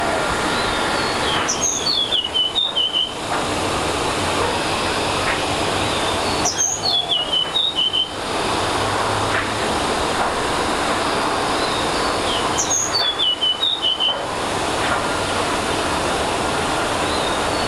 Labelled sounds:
Hainan Blue Flycatcher (Cyornis hainanus)
- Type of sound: song
- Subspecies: hainanus
- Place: Wang Toi Shan, Yuen Long District, Hong Kong, China
- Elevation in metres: 50
- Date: 2017-05-19 09:30